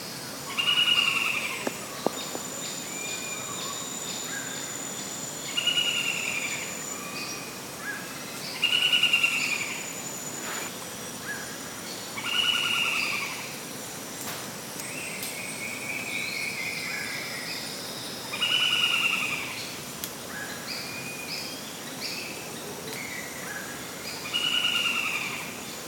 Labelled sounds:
Hook-billed Kite (Chondrohierax uncinatus)
- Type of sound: call
- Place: Barro Colorado Island - 50 ha plot, Panama
- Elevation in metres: 180
- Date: 2017-04-18 09:30
- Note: Shortened intervals between some (not all) vocalizations. No other filtering. Partially sunny, little to no wind. Bird was located in mid to upper canopy in mature forest, near Armour 3